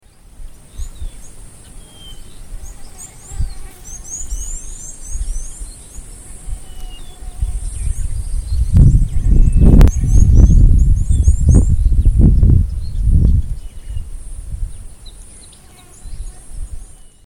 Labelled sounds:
Lavender Waxbill (Glaucestrilda caerulescens)
- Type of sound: call
- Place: Gonse Forest, Burkina Faso
- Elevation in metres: 270
- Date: 2011-05-15 11:45
- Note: contact calls among small flock